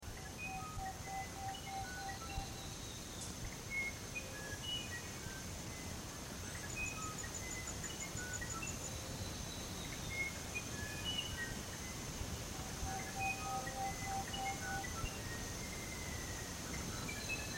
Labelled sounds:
Musician Wren (Cyphorhinus arada)
- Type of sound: song
- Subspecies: arada
- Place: Rio Grande, Sierra de Imataca, Bolívar, Venezuela
- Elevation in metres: 290
- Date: 1984-04-19
- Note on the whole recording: Two pairs singing, one in focus and the other not